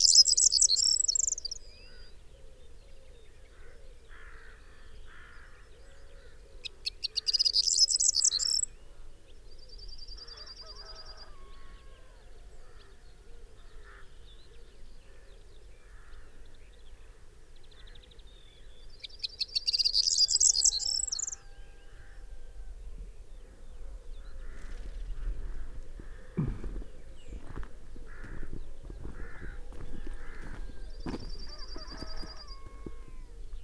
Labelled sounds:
Corn Bunting (Emberiza calandra)
- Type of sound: song